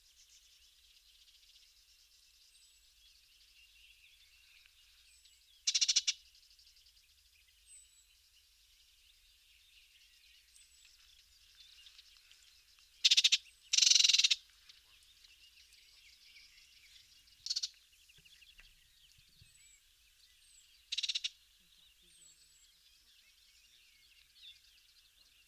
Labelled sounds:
Melodious Warbler (Hippolais polyglotta)
- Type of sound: alarm call